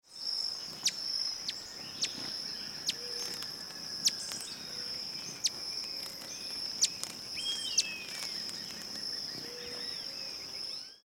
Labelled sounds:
Green-throated Mango (Anthracothorax viridigula)
- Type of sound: flight call
- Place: Mana, Couachi, French Guiana
- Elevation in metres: 11
- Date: 2008-07-06
- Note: natural recording, of a male in flight